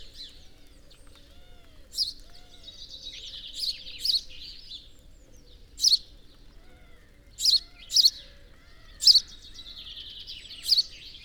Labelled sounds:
Eurasian Tree Sparrow (Passer montanus)
- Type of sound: call
- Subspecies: montanus
- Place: Ryedale District, (near Helperthorpe), North Yorkshire, England, United Kingdom
- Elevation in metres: 80
- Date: 2020-03-14 06:07